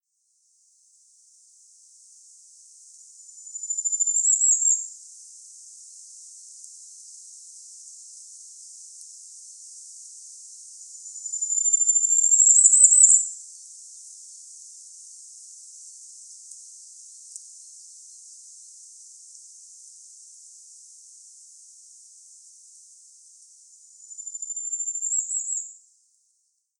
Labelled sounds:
Common Firecrest (Regulus ignicapilla)
- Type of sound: song
- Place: Cesiomaggiore, Provincia di Belluno, Veneto, Italy
- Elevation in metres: 1200
- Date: 2017-06-11 09:00
- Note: -Editing: high pass filter, low pass filter, normalize, noise reduction -habitat: mixed forest (mostly beech and spruce), southern slope